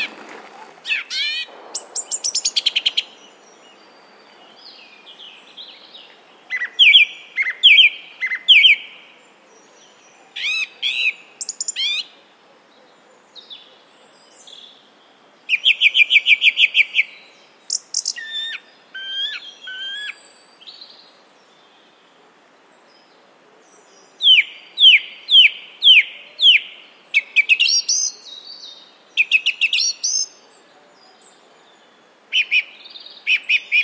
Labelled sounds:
Song Thrush (Turdus philomelos)
- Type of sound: song